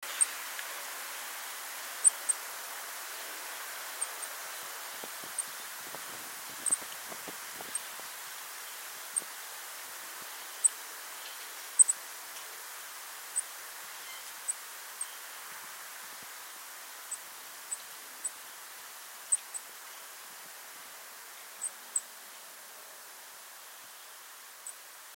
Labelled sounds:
Goldcrest (Regulus regulus)
- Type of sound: call, high contact calls of a foraging pair
- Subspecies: regulus
- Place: Forest Gate, Stratford, London, United Kingdom
- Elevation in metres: 10
- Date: 2009-01-17 09:00